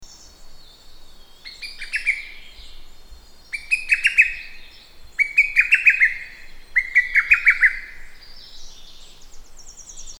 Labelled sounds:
Lesser Cuckoo (Cuculus poliocephalus)
- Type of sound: song
- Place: Tang Jia He Nature Reserve, Sichuan, China
- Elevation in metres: 2000
- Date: 2012-06-18 15:40